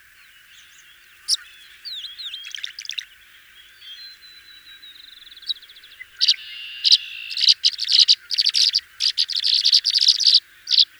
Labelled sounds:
Tree Swallow (Tachycineta bicolor)
- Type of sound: song